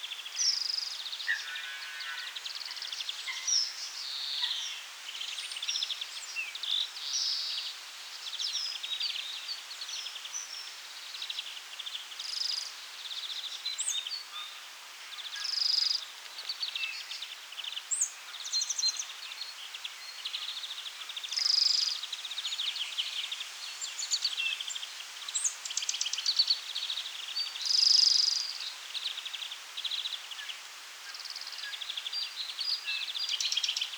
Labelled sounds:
European Greenfinch (Chloris chloris)